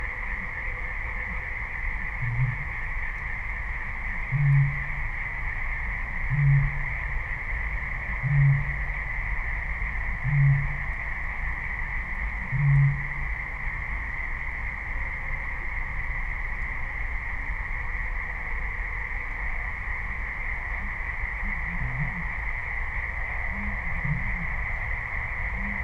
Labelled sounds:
Eurasian Bittern (Botaurus stellaris)
- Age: adult
- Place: Golemo Malovo, Dragoman, Sofiyska oblast, Bulgaria
- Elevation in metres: 700
- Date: 2021-04-23 05:30
- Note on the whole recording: Recorder: Zoom H4n Pro Editing: Audacity (low-pass filter to reduce a little bit the frog chorus, sound normalized to -2dB)